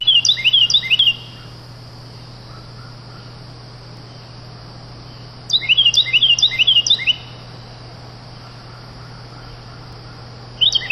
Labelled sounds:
Carolina Wren (Thryothorus ludovicianus)
- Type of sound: song
- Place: United States My old yard, Croton, New York, United States
- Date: 2010-08-25 8:00